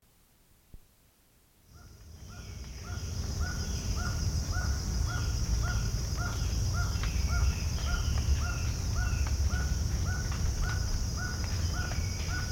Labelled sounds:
Crimson-rumped Toucanet (Aulacorhynchus haematopygus)
- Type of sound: song
- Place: Reserva privada Yotoco, Yotoco, Valle del Cauca, Colombia
- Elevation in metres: 1600
- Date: 2003-05-28